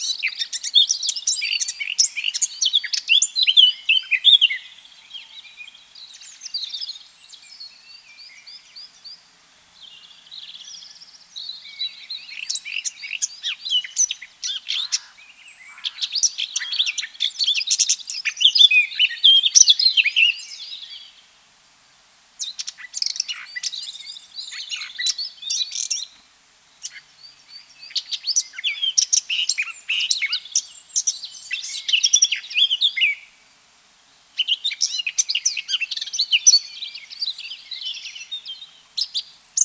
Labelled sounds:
Eurasian Blackcap (Sylvia atricapilla)